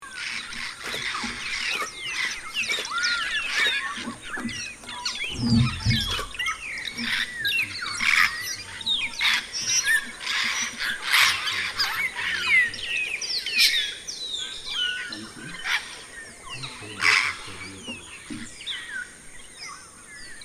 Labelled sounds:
Grey Parrot (Psittacus erithacus)
- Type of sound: song
- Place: Lobeke National Park, Gran Savanna, platform, Cameroon
- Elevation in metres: 400
- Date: 2019-03-14 17:00
- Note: Probably? same group as XC492336